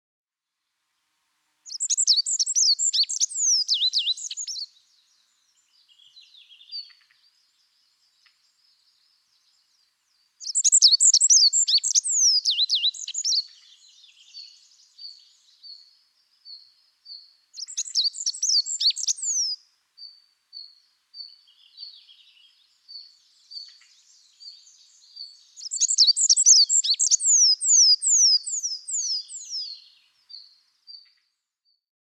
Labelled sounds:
Olive-backed Pipit (Anthus hodgsoni)
- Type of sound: song
- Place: Mount Fuji east side, Japan
- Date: 2015-05-20 8:00